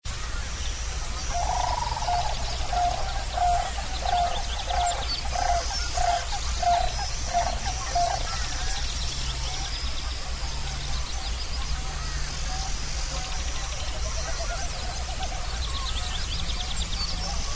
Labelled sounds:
Sandhill Crane (Antigone canadensis)
- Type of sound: call
- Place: Invermay No. 305 (near Invermay), Division No. 9, Saskatchewan, Canada
- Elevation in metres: 550
- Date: 2013-06-04 06:00